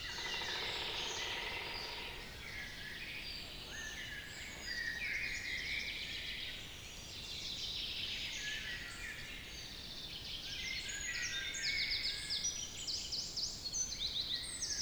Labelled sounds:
White-backed Woodpecker (Dendrocopos leucotos)
- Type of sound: drumming